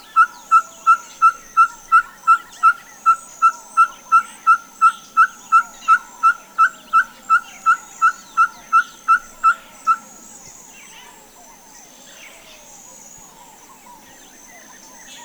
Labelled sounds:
Ferruginous Pygmy Owl (Glaucidium brasilianum)
- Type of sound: canto